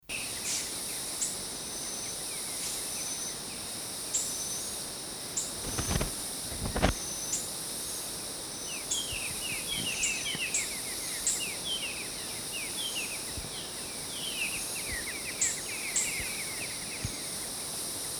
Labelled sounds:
Malaita White-eye (Zosterops stresemanni)
- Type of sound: call
- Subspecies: stresemanni
- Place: Lolana to Aruilange, Malaita, Solomon Islands
- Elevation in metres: 150
- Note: GPS: co-ordinates approximate